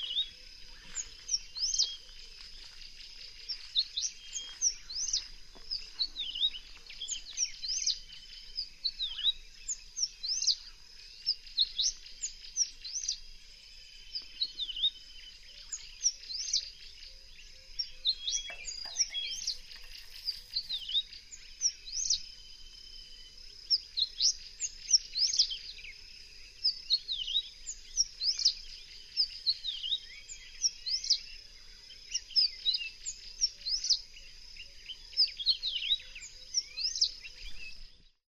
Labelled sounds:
Short-winged Cisticola (Cisticola brachypterus)
- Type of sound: song